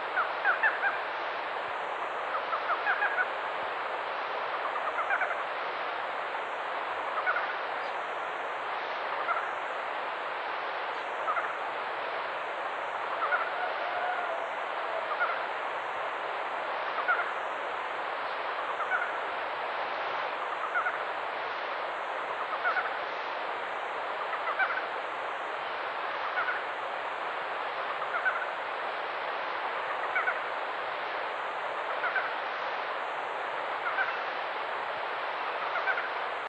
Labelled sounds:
Barred Forest Falcon (Micrastur ruficollis)